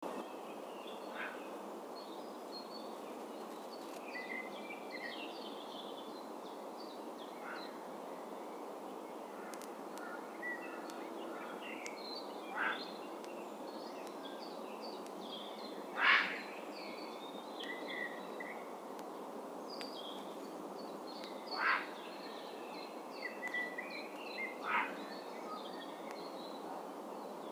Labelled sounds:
Grey Heron (Ardea cinerea)
- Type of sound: flight call
- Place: Augsburg, Hugenotten Weg -7brusta.nihol, Germany
- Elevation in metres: 500
- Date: 2016-06-06 07:30
- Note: in mixed forest -- sound was trapped -{habi II}